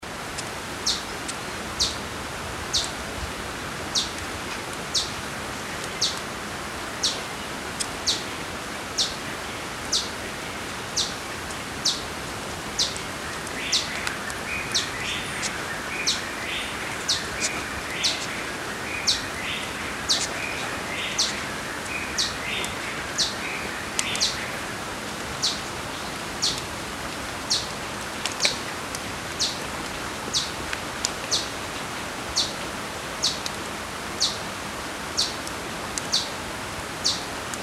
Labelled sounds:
Fawn-breasted Brilliant (Heliodoxa rubinoides)
- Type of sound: song
- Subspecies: cervinigularis
- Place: Zamora-Chinchipe: Reserva Tapichalaca, Ecuador
- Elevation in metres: 2450
- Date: 2003-02-06 17:25